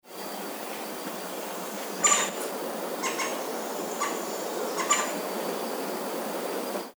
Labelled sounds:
Guayaquil Woodpecker (Campephilus gayaquilensis)
- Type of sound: call
- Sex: male
- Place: Reserva Las Tangaras, Mindo, Pichincha, Ecuador
- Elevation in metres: 1400
- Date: 2013-12-14 08:11
- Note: One male foraging. Habitat: primary forest